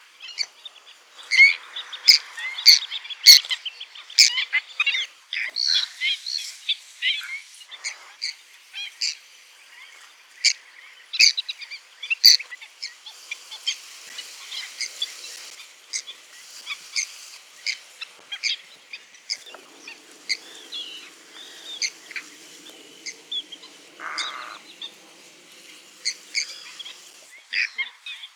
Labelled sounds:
Whiskered Tern (Chlidonias hybrida)
- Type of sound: call, flight call
- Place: Vauvert, Gard, Occitanie, France
- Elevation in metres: 0
- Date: 2017-07-29 08:00